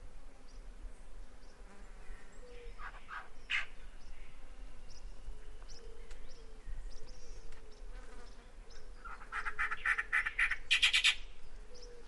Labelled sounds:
Long-tailed Mockingbird (Mimus longicaudatus)
- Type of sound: song